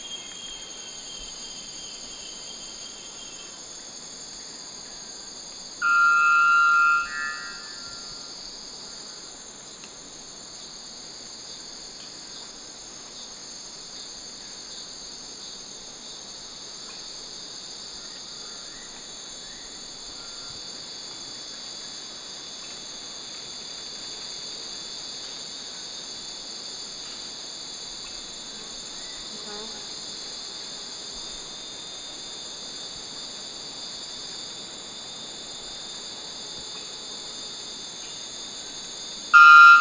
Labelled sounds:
White Bellbird (Procnias albus)
- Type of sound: song